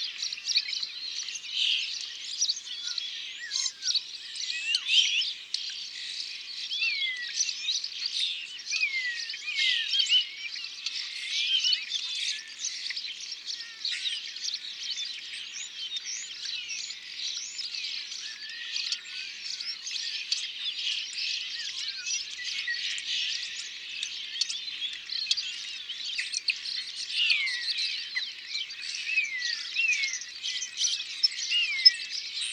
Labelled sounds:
Spotless Starling (Sturnus unicolor)